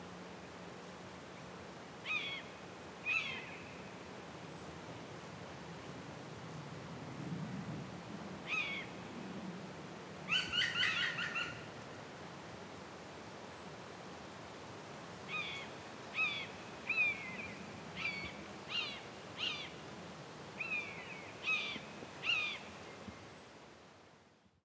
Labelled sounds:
Common Buzzard (Buteo buteo)